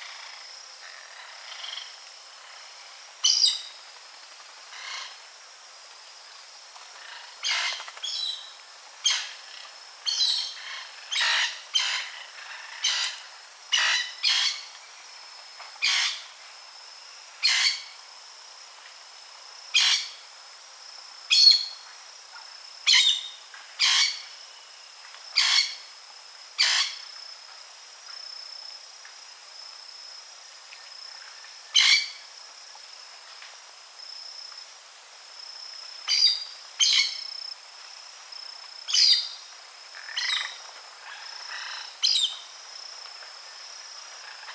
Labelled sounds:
Chestnut-eared Aracari (Pteroglossus castanotis)
- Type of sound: song